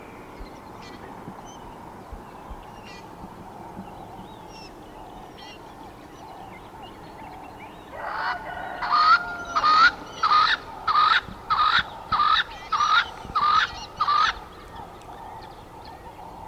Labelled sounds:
Swainson's Spurfowl (Pternistis swainsonii)
- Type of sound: call
- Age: adult
- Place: Waveren near Bultfontein rd, Bloemfontein, Free State, South Africa
- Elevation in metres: 1300
- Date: 2021-04-05 07:30